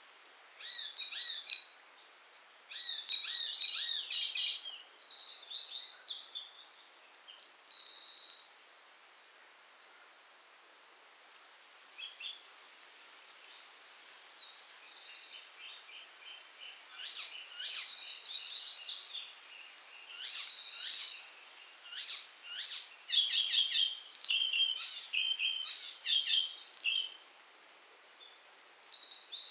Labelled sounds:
Icterine Warbler (Hippolais icterina)